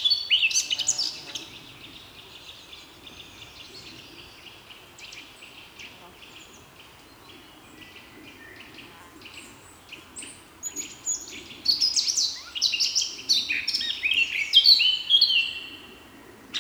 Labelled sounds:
Eurasian Blackcap (Sylvia atricapilla)
- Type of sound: song